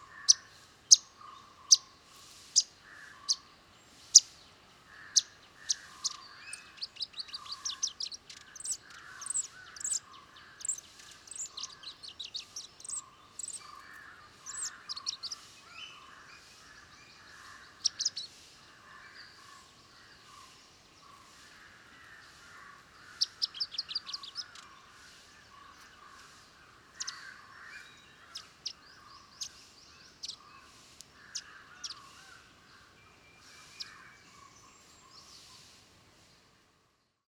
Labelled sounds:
Tickell's Leaf Warbler (Phylloscopus affinis)